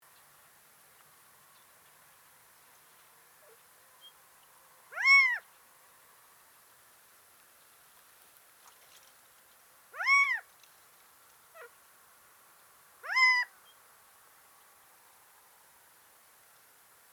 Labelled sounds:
Gambel's Quail (Callipepla gambelii)
- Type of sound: song
- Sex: male
- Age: adult
- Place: Cibola, La Paz County, Arizona, United States
- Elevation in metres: 70
- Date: 2020-04-21 08:00
- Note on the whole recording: About 5m away in mesquite scrub. Recorded with Tascam DR-100MKIII